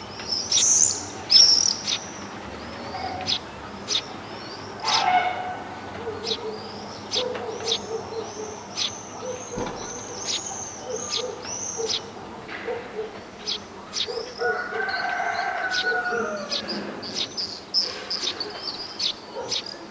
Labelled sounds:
Common Swift (Apus apus)
- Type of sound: flight call